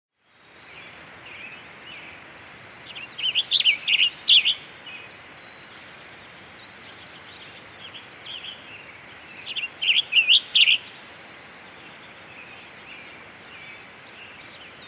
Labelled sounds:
Western Tanager (Piranga ludoviciana)
- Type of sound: song
- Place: Grand Teton National Park, Death Canyon Trail, Teton County, Wyoming, United States
- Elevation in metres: 2200
- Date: 2015-06-01 07:51